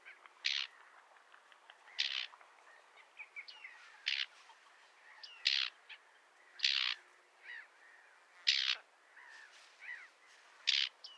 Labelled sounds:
Eurasian Reed Warbler (Acrocephalus scirpaceus)